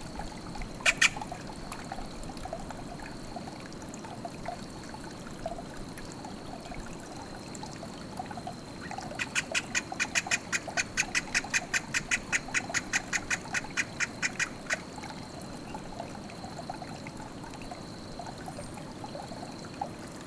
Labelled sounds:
Russet-backed Oropendola (Psarocolius angustifrons)
- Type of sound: call